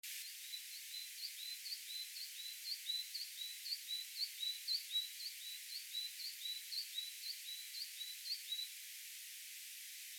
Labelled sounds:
Coal Tit (Periparus ater)
- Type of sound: song
- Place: Siebentischwald, Augsburg, Bavarian Swabia, Bavaria -rewe.tassi 1, Germany
- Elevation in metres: 500
- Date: 2017-03-10 10:30